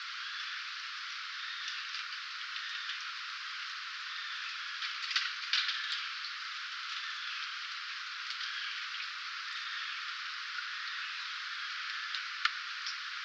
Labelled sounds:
Common Tern (Sterna hirundo)
- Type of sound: flight call, nocturnal flight call
- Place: tuin Guus, Laplacestraat Amsterdam, Netherlands
- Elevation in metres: 0
- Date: 2021-05-19 01:27
- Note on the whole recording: Recorded with two Primo 172 mics in an urban garden in Amsterdam-Watergraafsmeer (east part of the city), surrounded by houses of 10 meters high. The garden itself is at 5 meter below sea level ... remarkable, a group passing my house at night